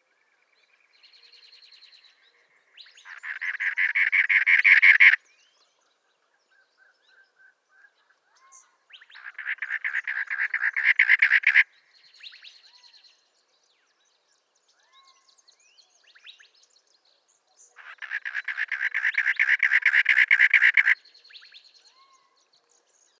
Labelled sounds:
Cactus Wren (Campylorhynchus brunneicapillus)